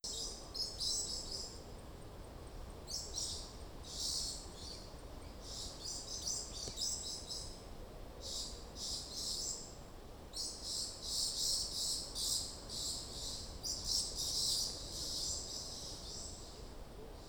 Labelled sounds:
Cardinal Lory (Pseudeos cardinalis)
- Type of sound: call, flight call
- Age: adult
- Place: Ganongga, South Ranongga, Western Province, Solomon Islands
- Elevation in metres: 600
- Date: 2023-09-07 08:00
- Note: Calling well near Nyami Village